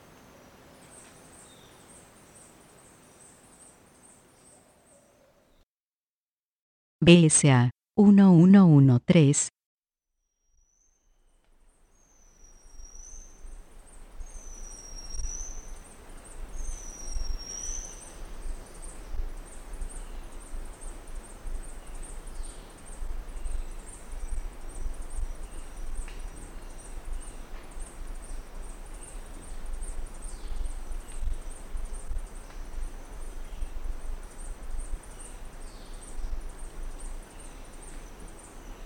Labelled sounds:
Andean Laniisoma (Laniisoma buckleyi)